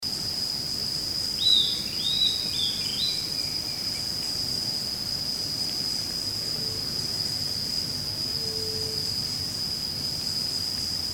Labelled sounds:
Southern Antpipit (Corythopis delalandi)
- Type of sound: song
- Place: Misiones: Macuco Trail, PN Cataratas del Iguazú, Argentina
- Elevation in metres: 188
- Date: 2019-01-19 07:19